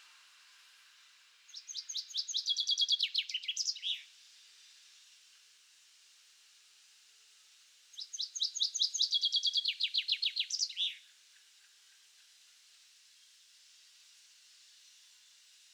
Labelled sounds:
Common Chaffinch (Fringilla coelebs)
- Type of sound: song